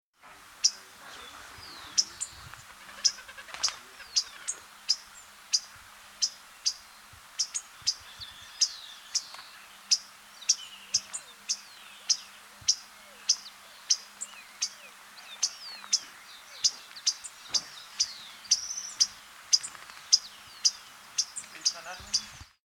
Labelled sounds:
Northern Waterthrush (Parkesia noveboracensis)
- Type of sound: call
- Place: Bosque Bremen, Quindio, Colombia
- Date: 2010-01-03 08:15